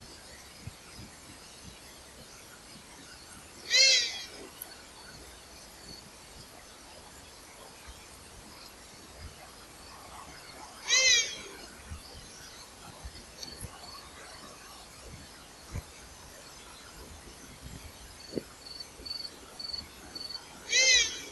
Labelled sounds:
Long-eared Owl (Asio otus)
- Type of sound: song
- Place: Ezor Ashkelon, Ashkelon, South District, Israel
- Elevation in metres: 100
- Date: 2014-04-17 21:00